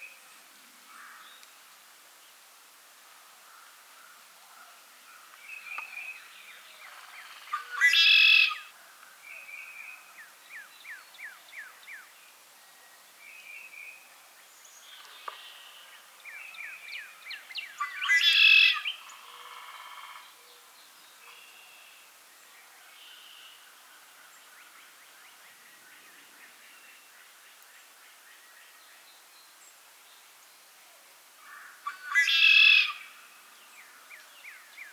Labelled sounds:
Red-winged Blackbird (Agelaius phoeniceus)
- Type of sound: song